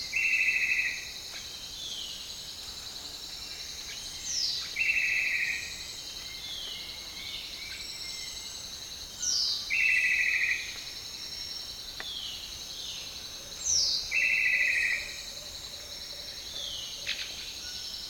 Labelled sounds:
White-breasted Wood Wren (Henicorhina leucosticta)
- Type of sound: song